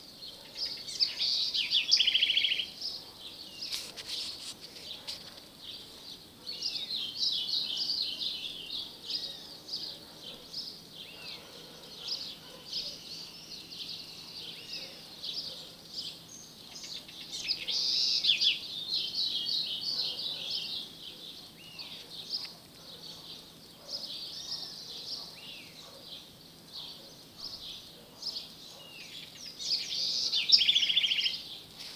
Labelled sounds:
House Wren (Troglodytes aedon)
- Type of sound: song
- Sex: male
- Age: adult
- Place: La Banda, Santiago del Estero, Argentina
- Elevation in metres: 220
- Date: 2019-12-06 09:30